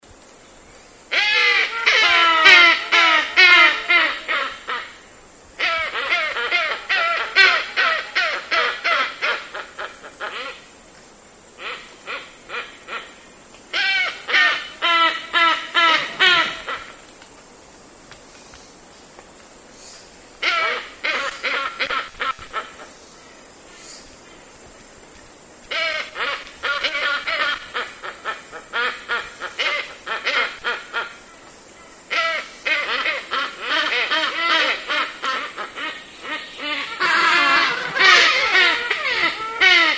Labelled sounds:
Silvery-cheeked Hornbill (Bycanistes brevis)
- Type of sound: call
- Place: Taita Hills, Chawia Forest, Kenya
- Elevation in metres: 1600
- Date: 2012-01-10